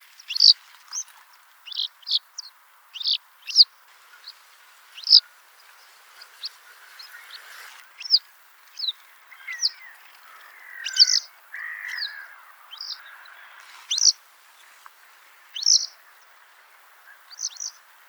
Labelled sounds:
Western Yellow Wagtail (Motacilla flava)
- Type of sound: flight call
- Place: Orbetello lagoon, Orbetello, Italy
- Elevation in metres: 0
- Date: 2011-03-23 17:00
- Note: Mixed flock with m.f. cinerocapilla, feldegg, flava(?), dombrowsky(?)